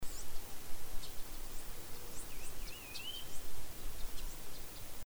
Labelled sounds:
Rufous-browed Peppershrike (Cyclarhis gujanensis)
- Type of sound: call
- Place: Piracicaba, Piracicaba, São Paulo, Brazil
- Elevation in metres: 550
- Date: 2014-09-09 17:42